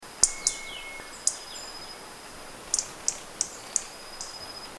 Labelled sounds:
Midget Flowerpecker (Dicaeum aeneum)
- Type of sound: flight call
- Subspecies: aeneum
- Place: c2km SW of Tiratonga, Isabel Province, Solomon Islands
- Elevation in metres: 650
- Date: 2015-09-24 06:59